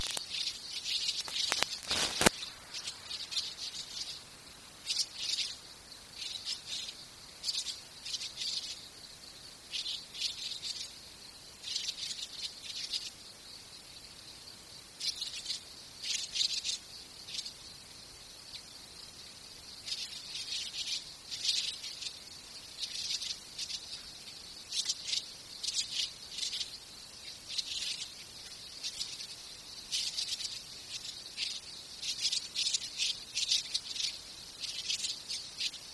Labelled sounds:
Grey-throated Babbler (Stachyris nigriceps)
- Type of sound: call
- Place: Tapan Road, West Sumatra, Sumatra, Indonesia
- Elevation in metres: 1100
- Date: 2015-03-02 10:30